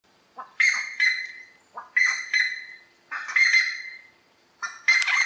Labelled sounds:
Buff-necked Ibis (Theristicus caudatus)
- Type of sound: song
- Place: Terezópolis de Goiás, Fazenda Santa Branca Ecoturismo, Goiás, Brazil
- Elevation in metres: 800
- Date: 2017-08-04 09:53